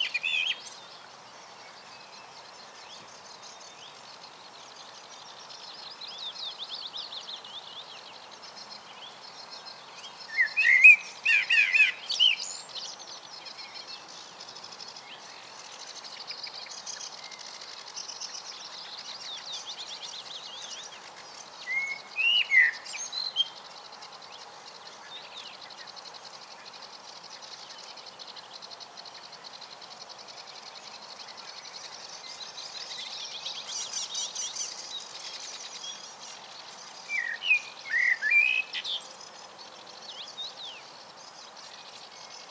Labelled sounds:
Common Blackbird (Turdus merula)
- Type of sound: song